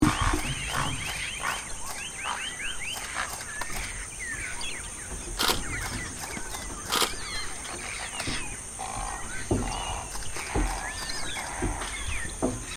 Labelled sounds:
Black-headed Heron (Ardea melanocephala)
- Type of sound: song
- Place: Lobeke National Park, Gran Savanna, platform, Cameroon
- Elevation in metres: 400
- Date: 2019-03-14 17:00
- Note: One male flying over the savanna and also I saw him perched in the edge of the forest. Recording distance was 20 meters